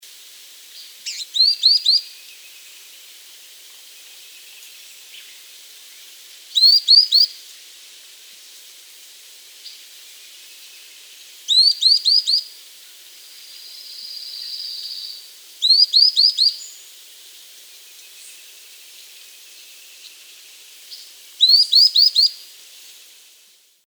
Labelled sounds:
White-lored Tyrannulet (Ornithion inerme)
- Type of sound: song
- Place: Pousada Thaimaçu. Rio São Benedito, Brazil
- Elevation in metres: 180
- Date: 2003-04-08 10:06